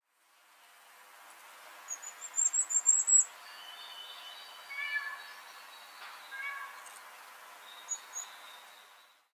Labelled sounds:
Goldcrest (Regulus regulus)
- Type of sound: call, subsong
- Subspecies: tristis
- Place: Samarkand, Samarkand District, Samarqand Region, Uzbekistan
- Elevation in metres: 700
- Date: 2024-02-11 10:00